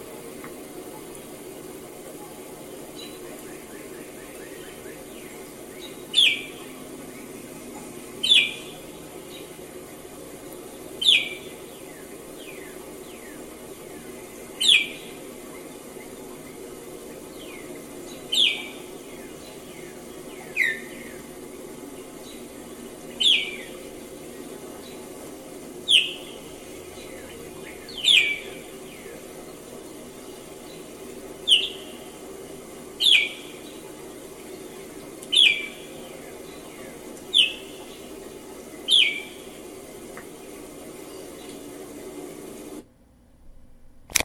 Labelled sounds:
Baltimore Oriole (Icterus galbula)